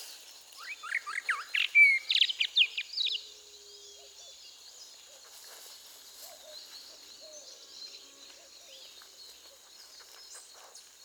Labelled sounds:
Blue Mockingbird (Melanotis caerulescens)
- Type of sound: imitation, song
- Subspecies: caerulescens
- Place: Guadalupe Hidalgo, Soledad Etla, Oaxaca, Mexico
- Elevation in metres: 1600
- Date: 2022-07-29 09:22